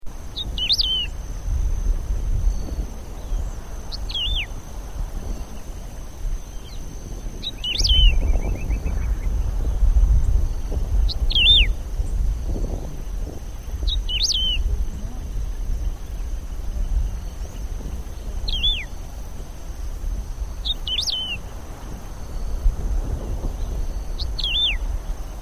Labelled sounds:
Wedge-tailed Grass Finch (Emberizoides herbicola)
- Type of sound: song
- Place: Palmasola, Santa Cruz, Santa Cruz, Bolivia
- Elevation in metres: 400
- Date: 1994-03-02 7:30